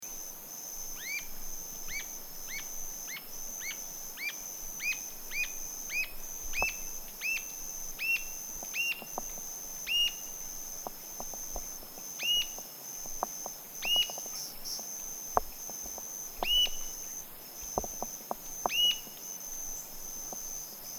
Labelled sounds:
Rufous-tailed Jacamar (Galbula ruficauda)
- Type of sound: call
- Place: Três Lagoas, Mato Grosso do Sul, Brazil
- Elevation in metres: 320
- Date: 2013-03-22 07:00